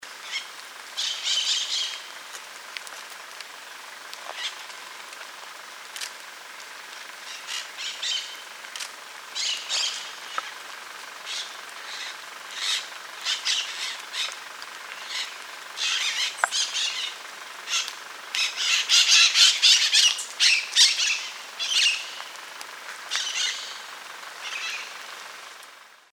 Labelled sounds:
Scarlet-fronted Parakeet (Psittacara wagleri)
- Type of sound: call
- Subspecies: wagleri
- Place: Minca, Magdalena, Colombia
- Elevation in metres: 700
- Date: 2012-04-13 15:13
- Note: c. 10km up road from Minca. Flock of 6 birds, perched